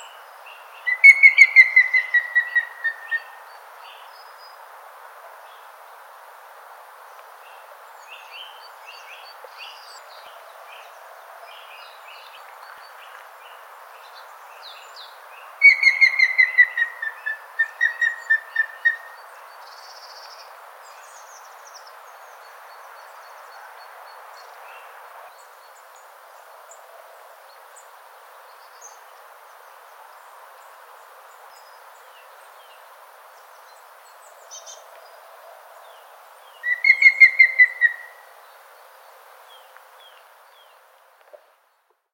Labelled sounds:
Grey-headed Woodpecker (Picus canus)